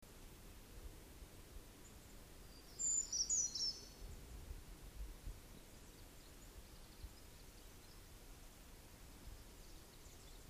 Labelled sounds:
Brown Creeper (Certhia americana)
- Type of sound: song
- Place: John Dean PP, North Saanich, British Columbia, Canada
- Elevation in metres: 300
- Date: 2012-05-09 10:30